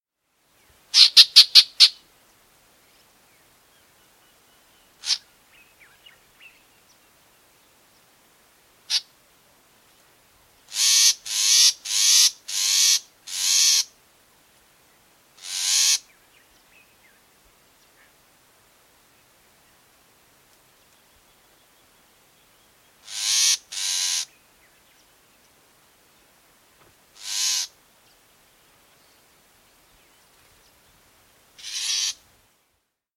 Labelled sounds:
Southern Tchagra (Tchagra tchagra)
- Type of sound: alarm call
- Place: Southwell, near Port Alfred, Eastern Cape, South Africa
- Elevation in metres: 260
- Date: 2021-04-28 09:04
- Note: Calling from roadside scrub